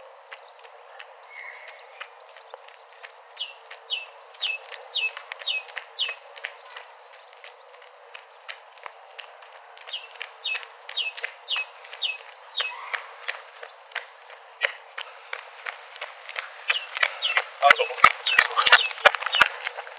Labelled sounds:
Great Tit (Parus major)
- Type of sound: song